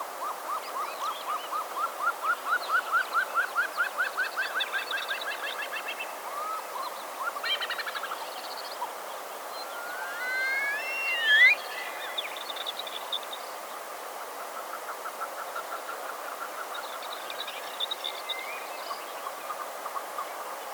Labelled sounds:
Altai Snowcock (Tetraogallus altaicus)